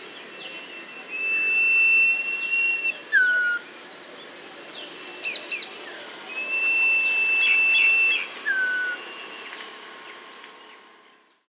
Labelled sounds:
Common Iora (Aegithina tiphia)
- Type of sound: song